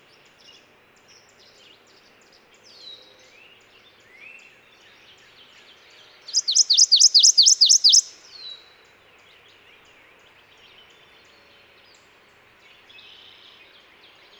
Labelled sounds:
Prothonotary Warbler (Protonotaria citrea)
- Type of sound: song